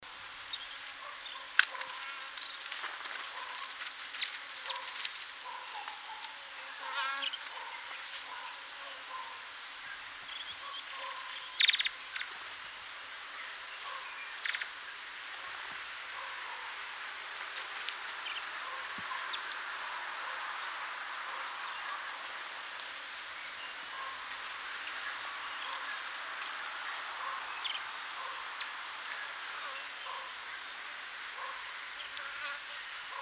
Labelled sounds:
Rufous Sibia (Heterophasia capistrata)
- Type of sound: alarm call, call
- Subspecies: bayleyi
- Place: Royal Botanical Garden, Thimphu, Bhutan
- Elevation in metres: 2400
- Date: 2019-11-03 08:37